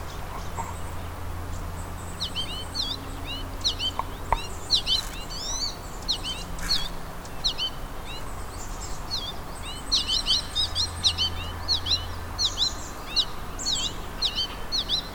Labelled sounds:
American Goldfinch (Spinus tristis)
- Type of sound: call